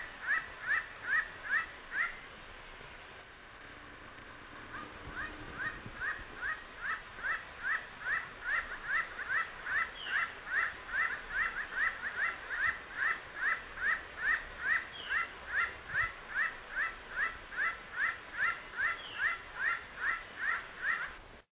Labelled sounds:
Groove-billed Toucanet (Aulacorhynchus sulcatus)
- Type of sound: call